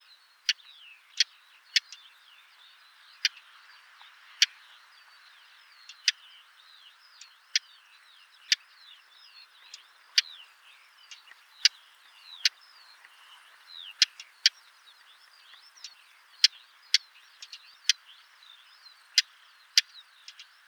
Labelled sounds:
Northern Wheatear (Oenanthe oenanthe)
- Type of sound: call
- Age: juvenile
- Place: Mineri, Comuna Somova, Județul Tulcea, Romania
- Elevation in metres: 10
- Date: 2014-06-21 05:30